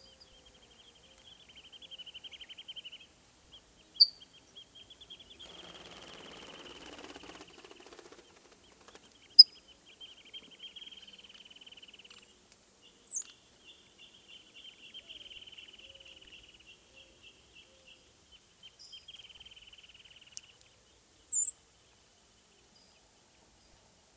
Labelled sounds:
California Towhee (Melozone crissalis)
- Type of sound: call